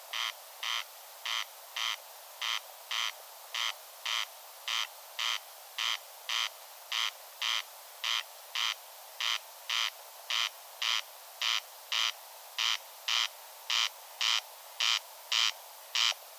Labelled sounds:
Corn Crake (Crex crex)
- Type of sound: song
- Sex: male
- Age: adult
- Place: Irdning (near Trautenfels), Liezen, Steiermark, Austria
- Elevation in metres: 650
- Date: 2023-06-25 03:30